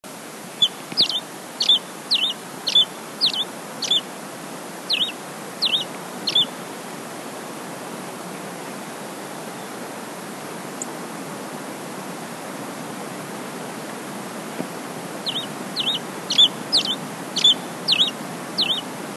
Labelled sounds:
Black-hooded Sierra Finch (Phrygilus atriceps)
- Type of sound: song
- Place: Cochabamba: Cerro Kheñwa Sandora, Bolivia
- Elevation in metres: 3900
- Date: 1987-04-13